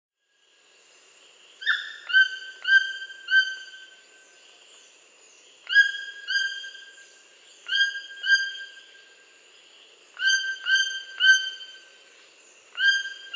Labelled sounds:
White-throated Toucan (Ramphastos tucanus)
- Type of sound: song
- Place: Mozeskreek area, W Suriname, Suriname
- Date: 2015-03-14